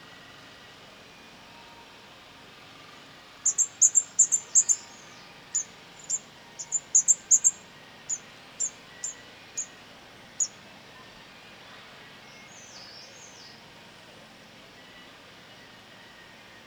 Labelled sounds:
Fire-breasted Flowerpecker (Dicaeum ignipectus)